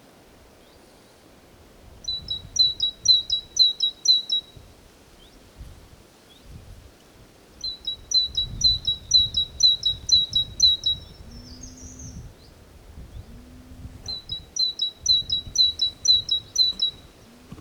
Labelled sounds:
Great Tit (Parus major)
- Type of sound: song